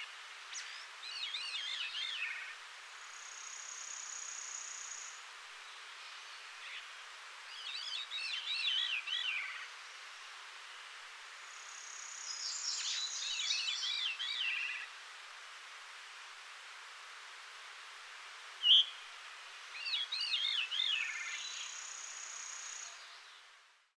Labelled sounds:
Veery (Catharus fuscescens)